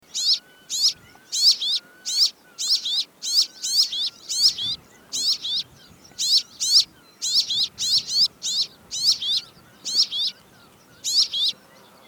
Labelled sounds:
Rock Sparrow (Petronia petronia)
- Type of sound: song
- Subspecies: brevirostris
- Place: Alyas Park Lake, Ulziit, Övörkhangai, Mongolia
- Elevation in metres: 1700
- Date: 2017-06-01 11:08